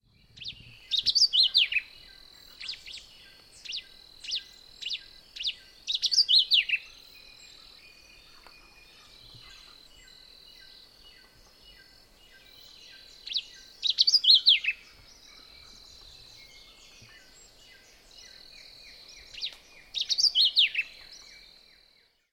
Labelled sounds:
Russet-capped Tesia (Tesia everetti)
- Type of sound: song
- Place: Kelimutu, Kabupaten Ende, Nusa Tenggara Timur, Indonesia
- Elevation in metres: 1600
- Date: 2017-07-19 10:00
- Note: Two seen and one singing from dense, low herbage near car parking site / trailhead